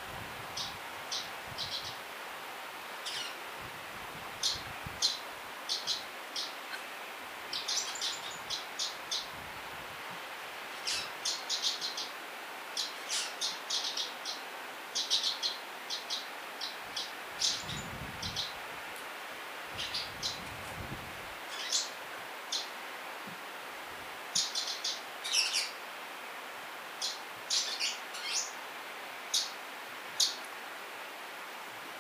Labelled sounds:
Eurasian Crag Martin (Ptyonoprogne rupestris)
- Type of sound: flight call